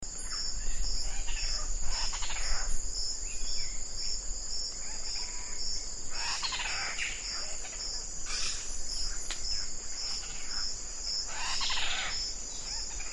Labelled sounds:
Squirrel Cuckoo (Piaya cayana)
- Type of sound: call
- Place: Manu Learning Center, Madre de Dios, Peru
- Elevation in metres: 500
- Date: 2011-06-23 10:07
- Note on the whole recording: Continuous braying between a pair of birds. Habitat is advanced secondary forest